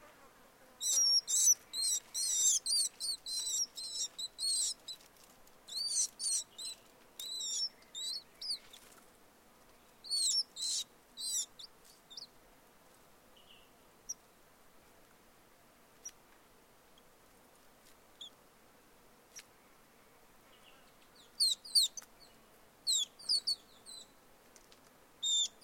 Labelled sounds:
Reunion Grey White-eye (Zosterops borbonicus)
- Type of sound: call
- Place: La Roche Ecrite Nature Reserve, Réunion, France
- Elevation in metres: 1500
- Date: 2019-03-04 15:00
- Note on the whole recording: Contact calls between 2 birds foraging